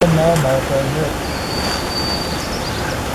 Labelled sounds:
Broad-winged Hawk (Buteo platypterus)
- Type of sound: call
- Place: Española, Rio Arriba County, New Mexico, United States
- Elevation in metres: 1700
- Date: 2019-05-11 19:00
- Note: This call repeated every 15 seconds or so. (I have a longer version of this recording with four calls, but it's heavily processed to reduce extraneous sounds to the point where I could amplify it to a reasonable volume.) My companion and I thought this bird was a raptor because of the loud, piercing quality that the recording doesn't do justice to. The habitat was riparian woods